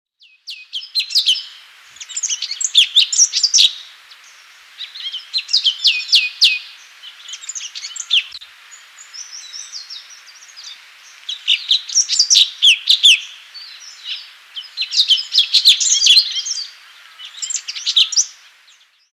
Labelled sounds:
Orange-bellied Leafbird (Chloropsis hardwickii)
- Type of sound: song
- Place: Trashigang, Bhutan
- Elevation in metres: 800
- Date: 2000-03-24
- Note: two males singing